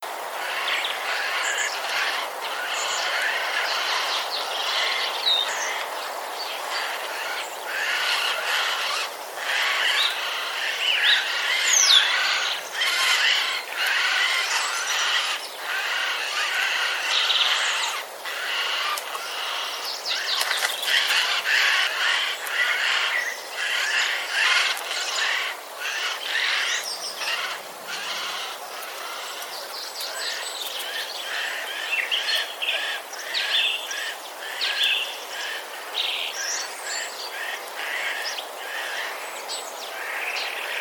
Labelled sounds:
Eurasian Jay (Garrulus glandarius)
- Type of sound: call
- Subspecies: glandarius
- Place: Kuligow, Mazowieckie region, Poland
- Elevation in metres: 60
- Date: 2009-03-29
- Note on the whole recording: group of birds, being very noisy and giving calls other than the most typical one